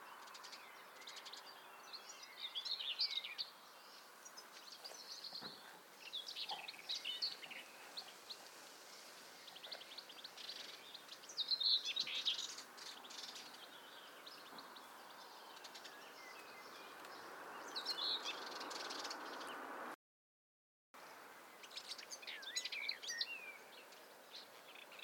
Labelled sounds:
Common Whitethroat (Curruca communis)
- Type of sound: song